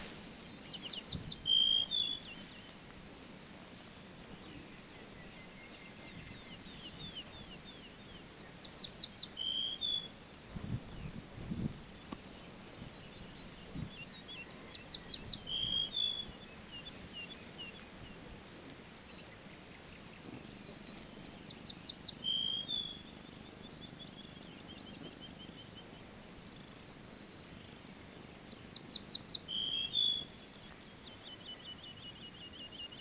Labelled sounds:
Ortolan Bunting (Emberiza hortulana)
- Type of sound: song
- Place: Lindow (LOS), Abzweig (near Friedland), Brandenburg, Germany
- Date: 2023-05-18 08:14